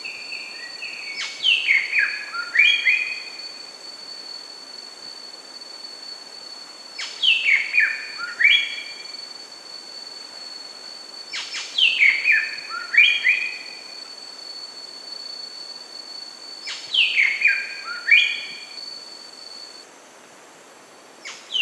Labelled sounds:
Balicassiao (Dicrurus balicassius)
- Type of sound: song
- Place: Pagbilao Zigzag Road (near Pagbilao), Quezon, Calabarzon, Philippines
- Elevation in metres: 170
- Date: 1985-04-14 11:30